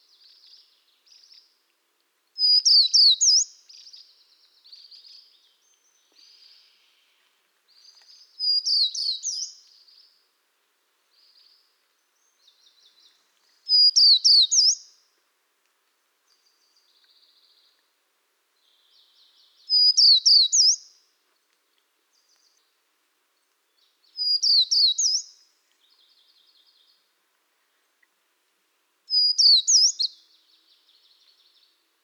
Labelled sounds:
Tristram's Bunting (Emberiza tristrami)
- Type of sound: song